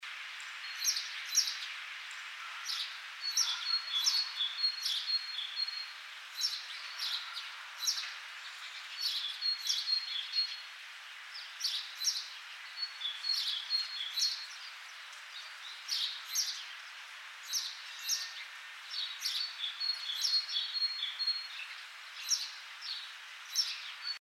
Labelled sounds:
Italian Sparrow (Passer italiae)
- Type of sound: song
- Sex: male
- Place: Torino, Piemonte, Italy
- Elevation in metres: 240
- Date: 2023-03-05 12:00